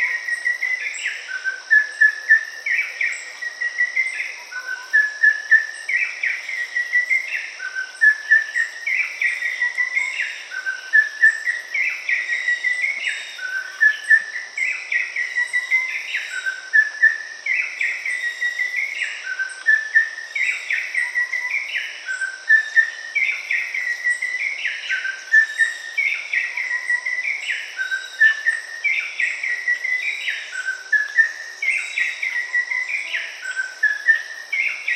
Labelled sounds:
Sri Lanka Spurfowl (Galloperdix bicalcarata)
- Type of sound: song